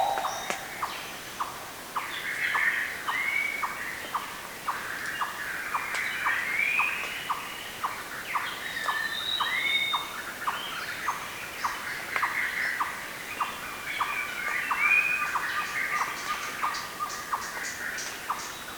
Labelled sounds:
Green Barbet (Stactolaema olivacea)
- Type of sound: call
- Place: Suni camp, Chita Forest, southern Udzungwa Scarp, Tanzania
- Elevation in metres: 1502
- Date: 2019-07-12 06:44